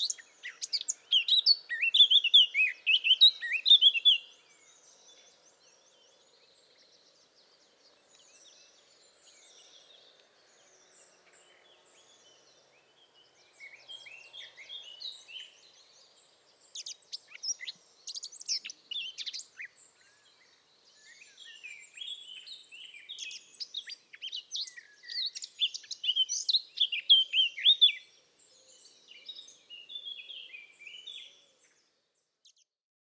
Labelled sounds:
Eurasian Blackcap (Sylvia atricapilla)
- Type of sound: song